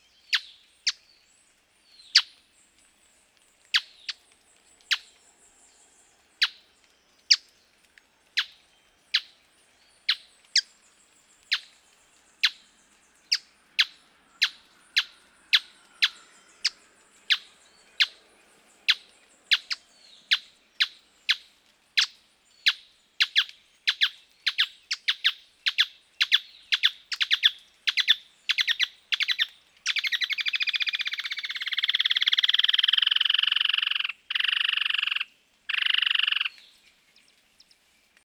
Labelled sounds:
Ash-colored Tapaculo (Myornis senilis)
- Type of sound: song